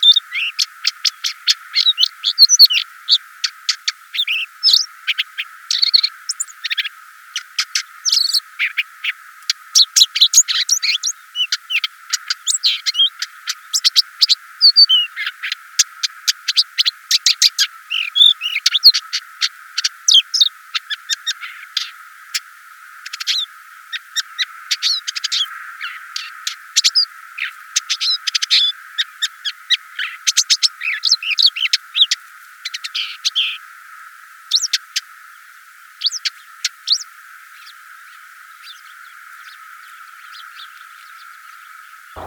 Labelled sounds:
Blyth's Reed Warbler (Acrocephalus dumetorum)
- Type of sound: song